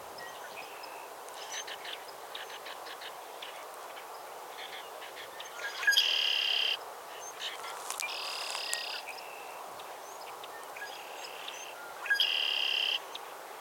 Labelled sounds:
Red-winged Blackbird (Agelaius phoeniceus)
- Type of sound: song